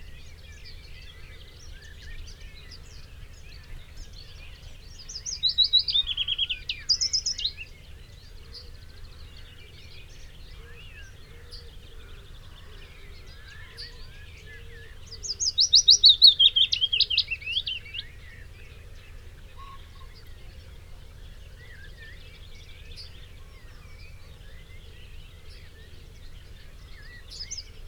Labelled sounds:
Willow Warbler (Phylloscopus trochilus)
- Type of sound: song